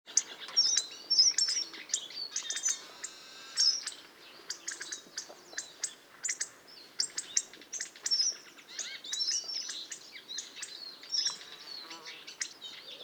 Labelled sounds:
Hawfinch (Coccothraustes coccothraustes)
- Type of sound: call
- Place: Stora Valsjön, Unden, Västergötland, Sweden
- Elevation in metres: 180
- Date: 2014-03-29 14:39